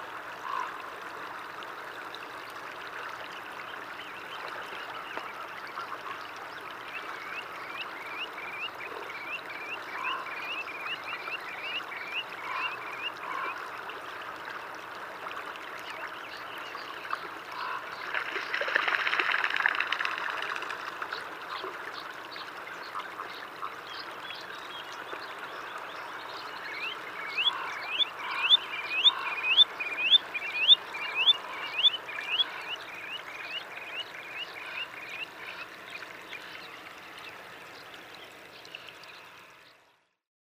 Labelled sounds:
Spotted Sandpiper (Actitis macularius)
- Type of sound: song